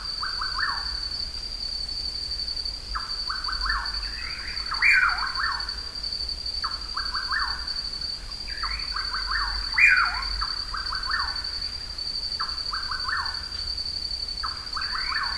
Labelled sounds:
Pauraque (Nyctidromus albicollis)
- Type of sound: song